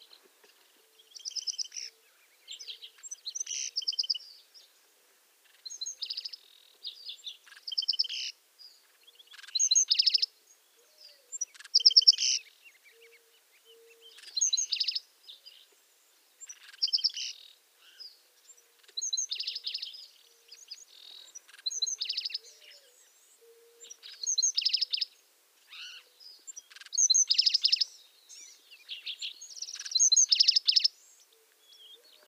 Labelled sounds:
Black-throated Sparrow (Amphispiza bilineata)